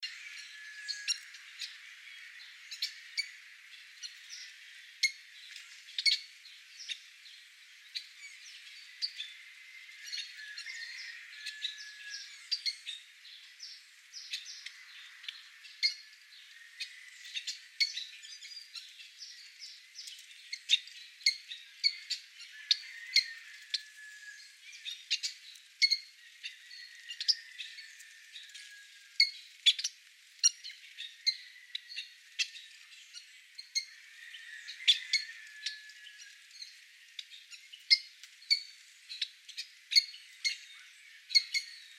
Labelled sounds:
Yellow-shouldered Blackbird (Agelaius xanthomus)
- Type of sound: call
- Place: Lajas, Parguera, Lajas, Puerto Rico
- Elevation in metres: 20
- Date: 2016-03-12 14:00